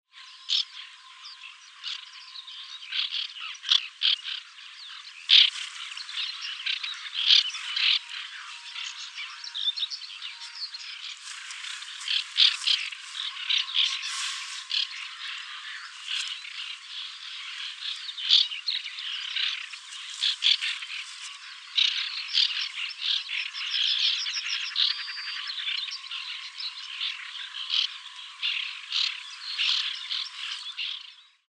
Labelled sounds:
White-winged Tern (Chlidonias leucopterus)
- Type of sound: call, flight call
- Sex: male
- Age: adult
- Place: Gmina Trzcianne (near Laskowiec), Powiat moniecki, Podlaskie, Poland
- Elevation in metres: 100
- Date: 2012-07-04 18:00